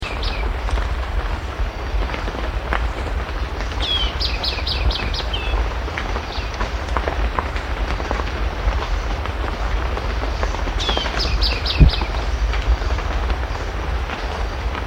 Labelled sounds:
Orange-bellied Euphonia (Euphonia xanthogaster)
- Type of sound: call, song
- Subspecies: quitensis
- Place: Esmeraldas: Mache-Chindul Hills: Estación Biológica Jatun Sacha Bilsa, Ecuador
- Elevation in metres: 550
- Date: 1999-10-20 08:00